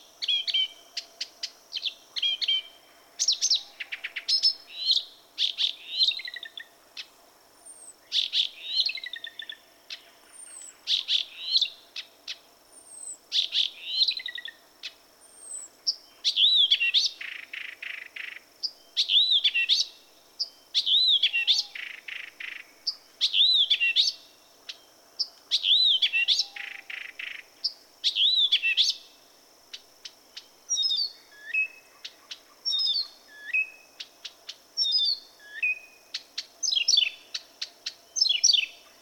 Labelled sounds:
Blyth's Reed Warbler (Acrocephalus dumetorum)